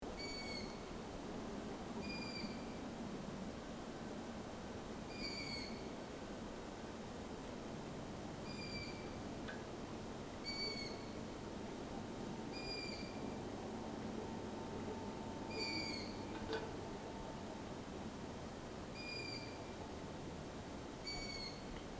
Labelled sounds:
Long-eared Owl (Asio otus)
- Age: juvenile
- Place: Gmina Trzebinia (near Trzebinia), Chrzanów County, Lesser Poland Voivodeship, Poland
- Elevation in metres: 320
- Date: 2012-05-25 23:00